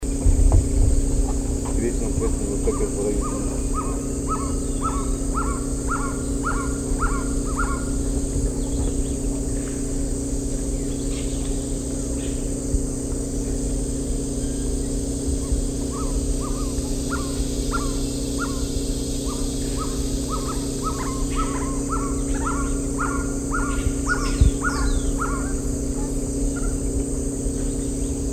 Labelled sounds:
Amazonian Trogon (Trogon ramonianus)
- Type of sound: duet
- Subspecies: crissalis
- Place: Sucumbíos: 'La Selva Jungle Lodge', n bank Río Napo, Ecuador
- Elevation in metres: 230
- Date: 2003-11-20 07:50